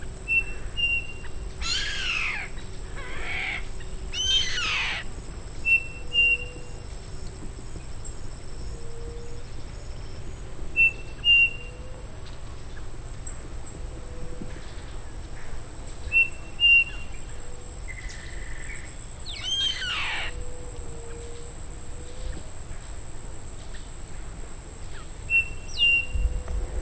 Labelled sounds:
Striped Cuckoo (Tapera naevia)
- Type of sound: song
- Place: Manacapuru, Amazonas, Brazil
- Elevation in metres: 10
- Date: 2016-10-22 16:00